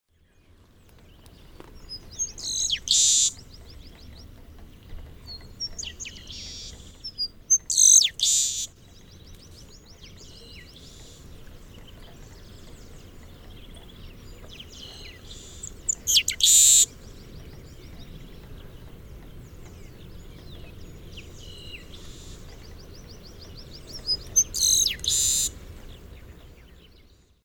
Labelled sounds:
Peruvian Meadowlark (Leistes bellicosus)
- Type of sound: song
- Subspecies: bellicosa
- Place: Guayas: "Ecuasal", near Salinas, Santa Elena Peninsula, Ecuador
- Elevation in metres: 10
- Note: Moore et al. 2013: Bird Sounds of Ecuador DVD Several counter-singing birds at dawnEdited